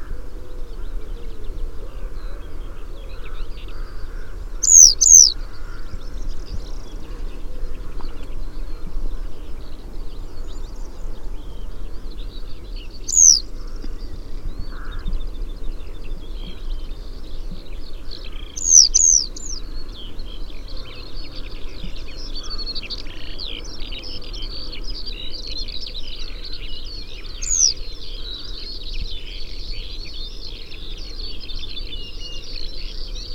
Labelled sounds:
Western Yellow Wagtail (Motacilla flava)
- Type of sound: call